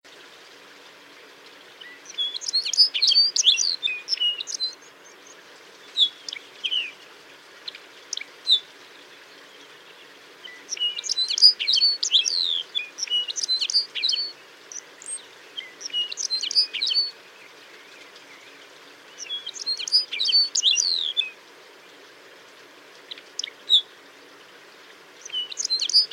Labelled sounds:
Lapland Longspur (Calcarius lapponicus)
- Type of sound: call, song
- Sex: male
- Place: Lierne, Trøndelag, Norway
- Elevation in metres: 340
- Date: 2020-05-20 19:10